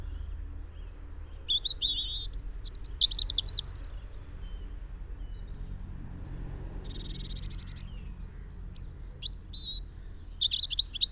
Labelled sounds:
European Robin (Erithacus rubecula)
- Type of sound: song
- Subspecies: melophilus
- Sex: male
- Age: adult
- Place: Ryedale District (near Helperthorpe), North Yorkshire, England, United Kingdom
- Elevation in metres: 80
- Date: 2020-02-14 07:13